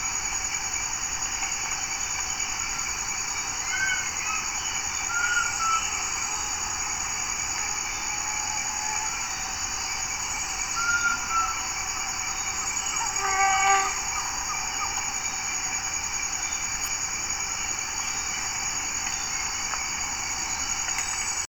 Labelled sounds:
Large-headed Flatbill (Ramphotrigon megacephalum)
- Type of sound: song